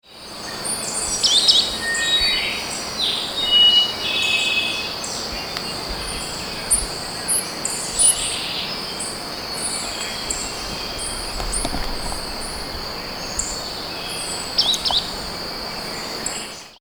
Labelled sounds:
Northern Tufted Flycatcher (Mitrephanes phaeocercus)
- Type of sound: call
- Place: Cusuco National Park, Honduras
- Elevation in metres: 1331
- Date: 2015-07-18 07:10